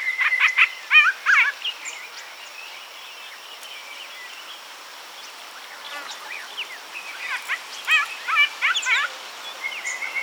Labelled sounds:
Yellow-bellied Greenbul (Chlorocichla flaviventris)
- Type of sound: song